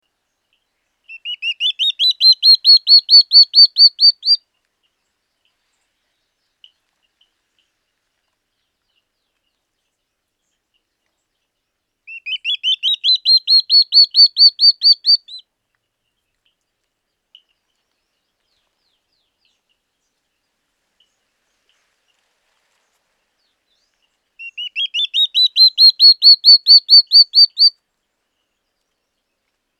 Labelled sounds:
Crescent-faced Antpitta (Grallaricula lineifrons)
- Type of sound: song
- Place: Acanama, Loja, Ecuador
- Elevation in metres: 3300
- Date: 2013-02-01 06:30
- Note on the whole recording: songs from a bird at extremely close range, in response to playback. While singing the bird was perched about 1m off the ground in a dense patch of bamboo surrounded by elfin forest and paramo